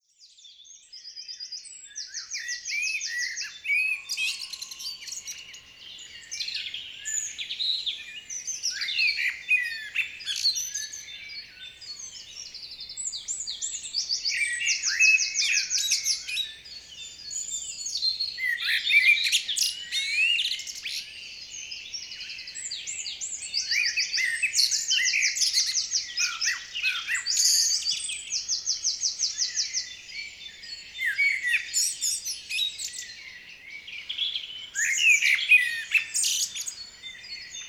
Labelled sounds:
Common Blackbird (Turdus merula)
- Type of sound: song
- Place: Yarner Wood, Dartmoor, Devon, United Kingdom
- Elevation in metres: 220
- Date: 2015-04-06 06:00